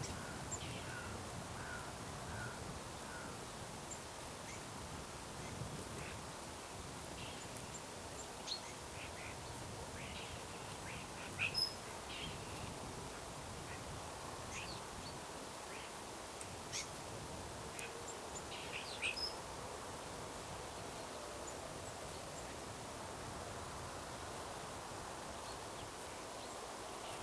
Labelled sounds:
Common Starling (Sturnus vulgaris)